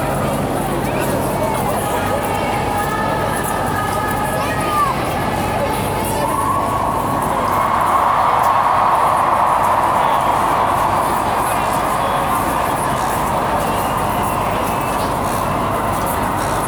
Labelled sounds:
Silver Gull (Chroicocephalus novaehollandiae)
- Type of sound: call